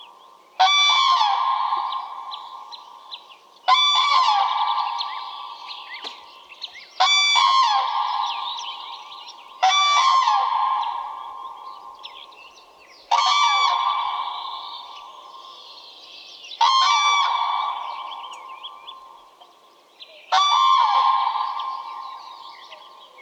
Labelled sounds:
Common Crane (Grus grus)
- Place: Strömsund Municipality, Jamtland County, Sweden
- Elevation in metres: 300
- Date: 2023-06-25 04:55